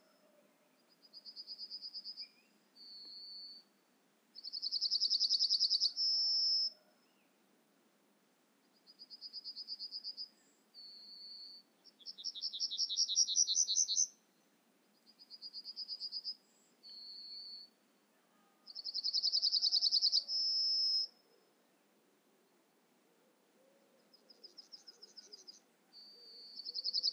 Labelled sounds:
Yellowhammer (Emberiza citrinella)
- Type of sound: song